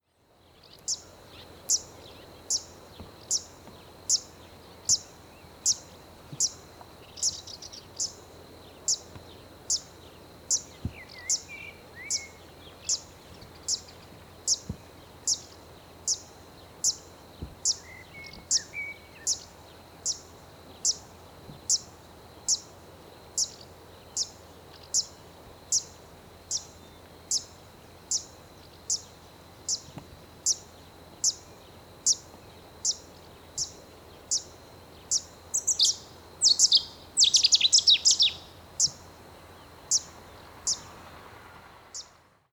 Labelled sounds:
Zitting Cisticola (Cisticola juncidis)
- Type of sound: flight call
- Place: Salinas da Ribeira do Almargem, Tavira, Faro, Portugal
- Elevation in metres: 0
- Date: 2020-05-09 08:38